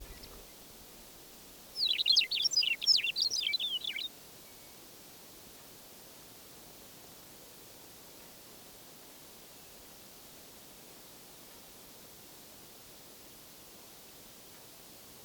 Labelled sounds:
Thick-billed Longspur (Rhynchophanes mccownii)
- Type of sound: song
- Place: Kevin Rim, Toole County, Montana, United States
- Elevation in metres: 1200
- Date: 2017-04-23 15:11